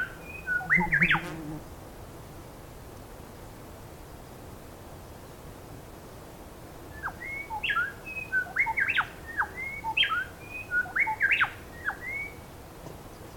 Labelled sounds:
Whiskered Wren (Pheugopedius mystacalis)